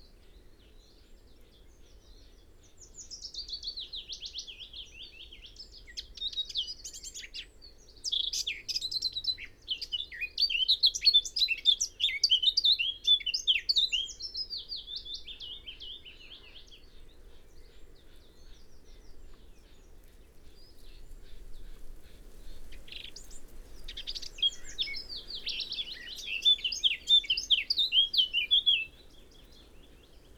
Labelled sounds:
Willow Warbler (Phylloscopus trochilus)
- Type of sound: song